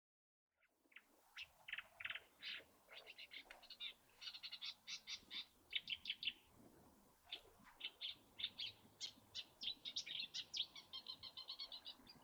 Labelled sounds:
Marsh Warbler (Acrocephalus palustris)
- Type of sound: song
- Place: Hjellum, Stange, Norway
- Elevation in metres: 140
- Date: 2018-06-23 22:24